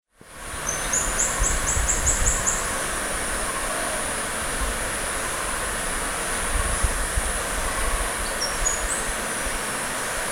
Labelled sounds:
Plain Flowerpecker (Dicaeum minullum)
- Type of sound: song
- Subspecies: uchidai
- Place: Wulai Waterfall, Wulai Township, Taipei County, Taiwan
- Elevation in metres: 300
- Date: 2010-04-20 10:52